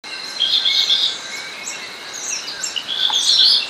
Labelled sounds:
Chestnut-bellied Euphonia (Euphonia pectoralis)
- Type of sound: song
- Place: Trilha dos Tucanos, Tapirai, São Paulo, Brazil
- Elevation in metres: 750
- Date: 2018-09-09 6:55